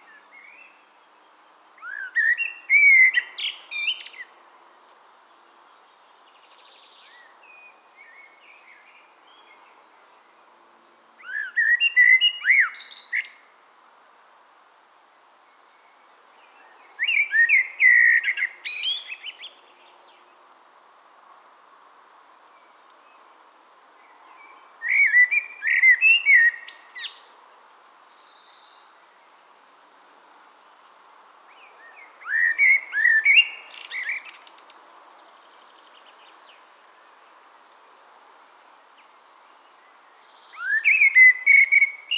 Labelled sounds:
Common Blackbird (Turdus merula)
- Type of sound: song